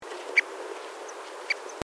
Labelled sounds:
Diademed Sandpiper-Plover (Phegornis mitchellii)
- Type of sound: call
- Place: Patapampa, Arequipa, Peru
- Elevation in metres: 4750
- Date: 2009-11-13 09:50
- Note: calls given in flight; flushing birds most often gave a pair of notes like this then made no more noise. Heavy wind noise partially filtered out